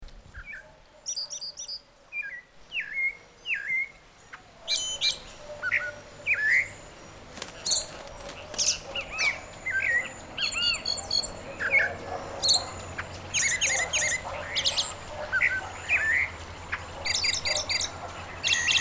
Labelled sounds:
Spectacled Thrush (Turdus nudigenis)
- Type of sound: song
- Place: Boa Vista, Boa Vista, Roraima, Brazil
- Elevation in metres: 70
- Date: 2011-07-03 17:30